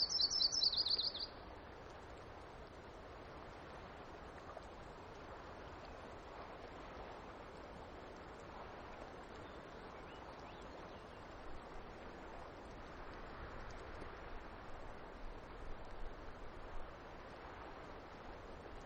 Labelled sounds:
Myrtle Warbler (Setophaga coronata)
- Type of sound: song